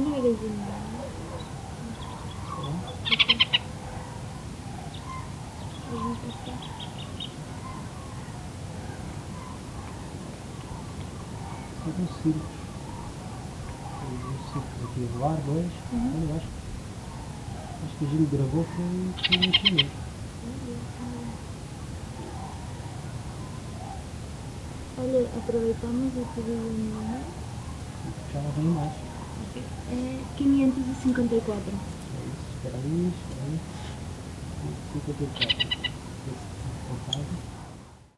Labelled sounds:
Hen Harrier (Circus cyaneus)